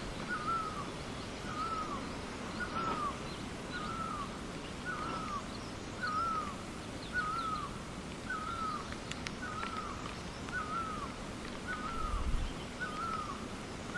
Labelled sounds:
Great Barbet (Psilopogon virens)